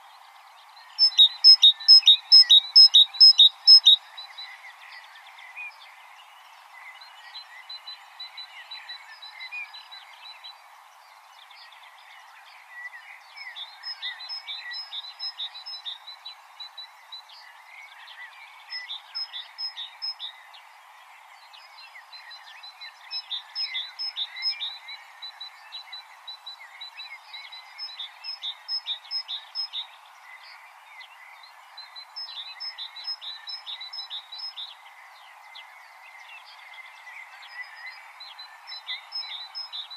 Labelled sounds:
Great Tit (Parus major)
- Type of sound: song